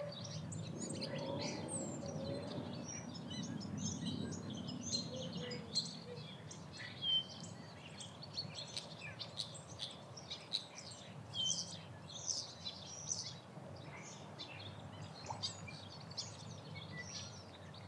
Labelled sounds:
Common Starling (Sturnus vulgaris)